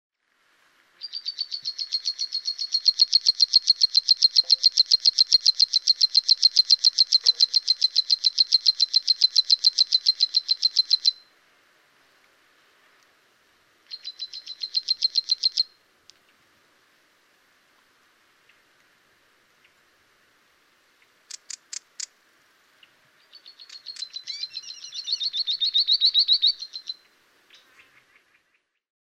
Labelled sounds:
Black-chested Prinia (Prinia flavicans)
- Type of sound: song
- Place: Minyanya plain, North-western province, Zambia
- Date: 2019-09-25 10:30